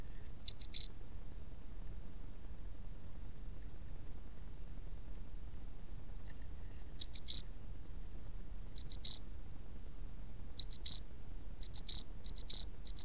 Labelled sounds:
Truljalia versicolor
- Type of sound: calling song
- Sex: male
- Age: adult
- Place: Chiang Mai, foothills of Doi Suthep, Huei Kaeo to Monthatarn Waterfall, Thailand
- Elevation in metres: 450
- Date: 1997-05-07 22:30
- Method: studio recording
- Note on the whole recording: Filename: 2560_2tr.wav; light: dark; tape no.: D34; filter: cut below 500 Hz; unterbrochener Gesang und Steigerung zu Crescendo